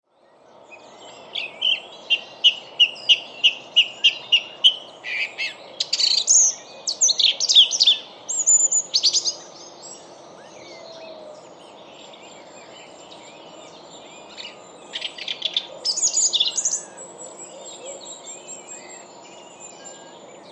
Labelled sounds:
Song Thrush (Turdus philomelos)
- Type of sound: song
- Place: Sisalde, Ames, A Coruña, Galicia, Spain
- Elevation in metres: 30
- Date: 2022-01-24 18:00
- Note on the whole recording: Song given from a perch high in a oak with long pauses between the phrases